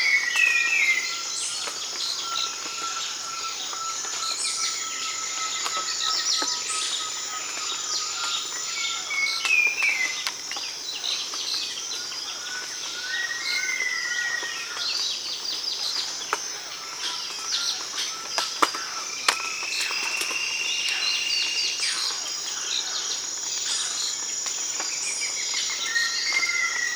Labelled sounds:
Red-crowned Ant Tanager (Habia rubica)
- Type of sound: song